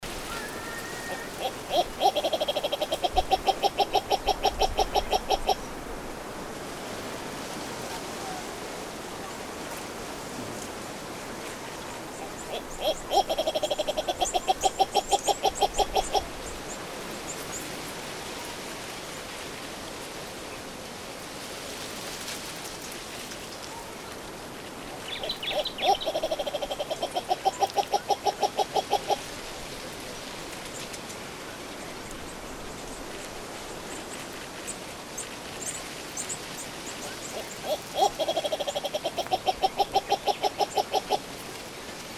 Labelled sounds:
Ruspoli's Turaco (Menelikornis ruspolii)
- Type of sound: song
- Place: Bale, Oromia, Ethiopia
- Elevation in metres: 1600
- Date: 2015-01-16 16:10